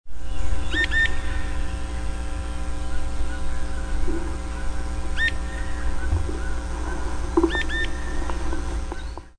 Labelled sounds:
Pied Plover (Hoploxypterus cayanus)
- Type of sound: call
- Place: Bolivia Rio Heath, opposite Pto. Juliaca, Bolivia
- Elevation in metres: 200
- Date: 2011-06-06 5:45